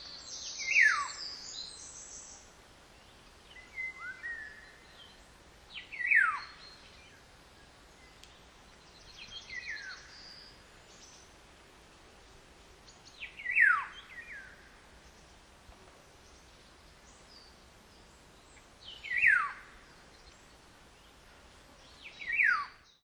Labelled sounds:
Eurasian Golden Oriole (Oriolus oriolus)
- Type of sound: song